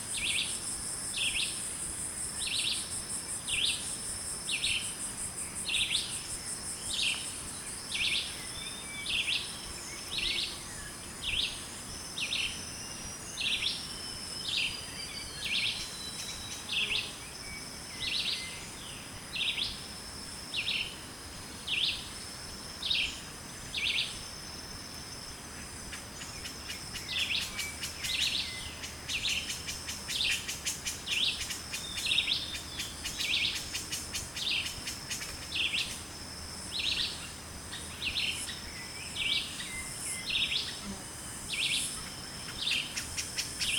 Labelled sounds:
Chivi Vireo (Vireo chivi)